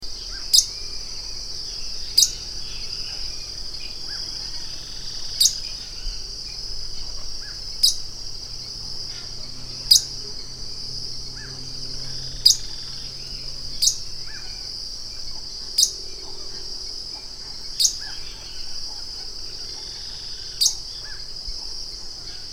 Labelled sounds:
Yellow-lored Tody-Flycatcher (Todirostrum poliocephalum)
- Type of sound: call
- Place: Reserva Ecológica de Guapi Açu (REGUA), RJ, Brazil
- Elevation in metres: 30
- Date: 2014-08-04 17:20
- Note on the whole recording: Bird calling from tree on edge of wetland with nest, a few meters from the mic